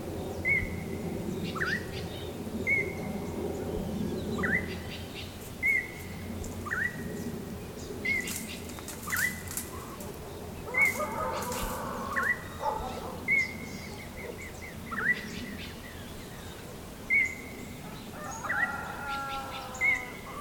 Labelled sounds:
Rosy Thrush-tanager (Rhodinocichla rosea)
- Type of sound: song